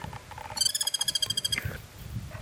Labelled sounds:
Guira Cuckoo (Guira guira)
- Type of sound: alarm call
- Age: adult
- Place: Taquaral de Goiás, Taquaral de Goiás, Goiás, Brazil
- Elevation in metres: 750
- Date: 2022-01-27 10:28